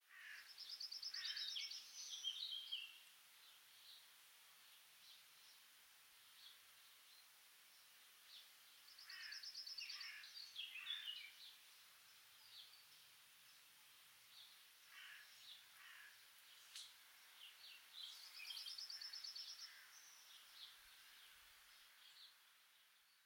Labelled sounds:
Yellowhammer (Emberiza citrinella)
- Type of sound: song
- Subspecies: citrinella
- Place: Mourex, Grilly, Ain, France
- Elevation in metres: 650
- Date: 2015-07-03 09:00